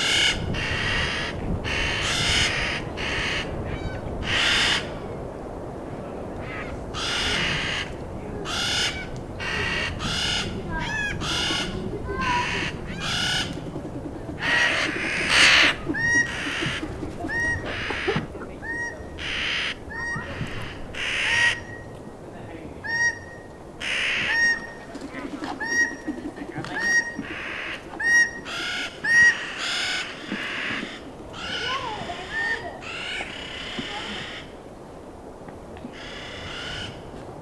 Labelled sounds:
Clark's Nutcracker (Nucifraga columbiana)
- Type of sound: call